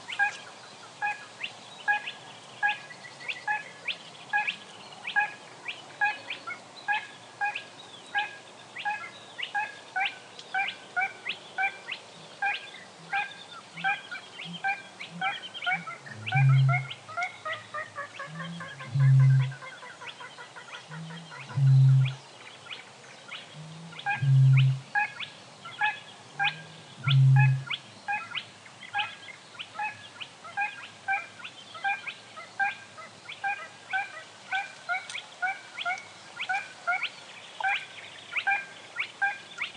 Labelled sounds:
Little Crake (Zapornia parva)
- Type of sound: song